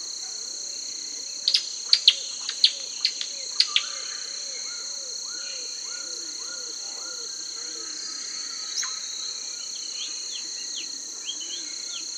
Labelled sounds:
Lowland Peltops (Peltops blainvillii)
- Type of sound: call